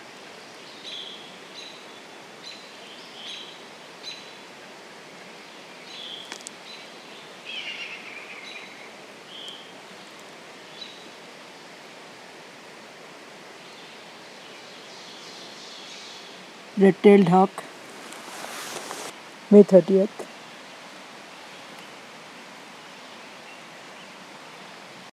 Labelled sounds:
Red-tailed Hawk (Buteo jamaicensis)
- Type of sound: call